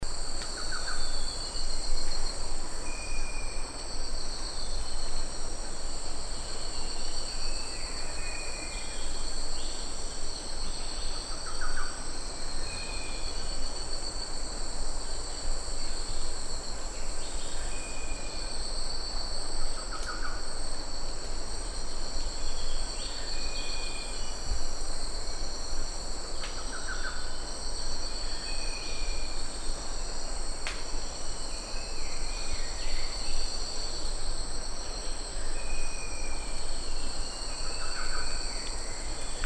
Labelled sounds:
Orange-breasted Trogon (Harpactes oreskios)
- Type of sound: song
- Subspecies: uniformis
- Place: Ulu Mudah, Kedah (nr Earth Lodge), Malaysia
- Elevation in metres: 140
- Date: 2011-11-13 10:30